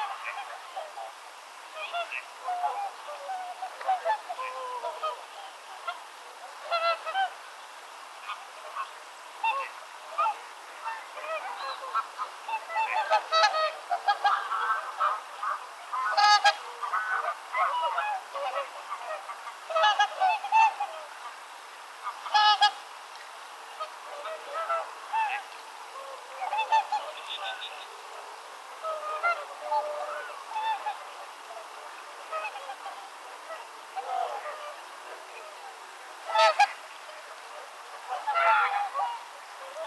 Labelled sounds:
Whooper Swan (Cygnus cygnus)